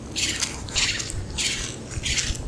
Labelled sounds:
Spotted Owlet (Athene brama)
- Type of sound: call
- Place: IIT Madras, Chennai, Tamil Nadu, India
- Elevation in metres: 10
- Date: 2018-11-09 21:17